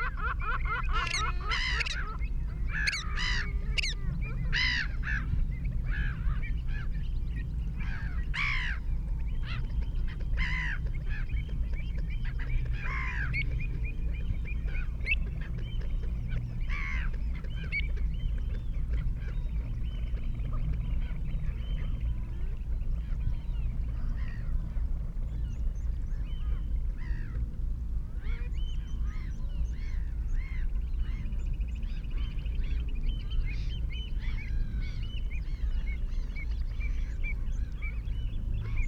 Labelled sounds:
Black-headed Gull (Chroicocephalus ridibundus)
- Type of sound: call